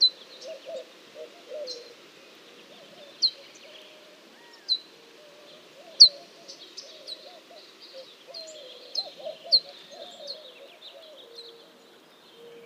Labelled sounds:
White-winged Dove (Zenaida asiatica)
- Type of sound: song